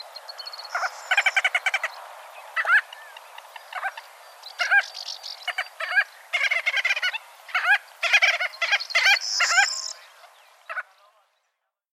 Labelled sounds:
Gull-billed Tern (Gelochelidon nilotica)
- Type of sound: call
- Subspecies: nilotica
- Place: Little lake near Fuente de Piedra, Málaga, Andalucía, Spain
- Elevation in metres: 420
- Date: 2017-04-14 10:30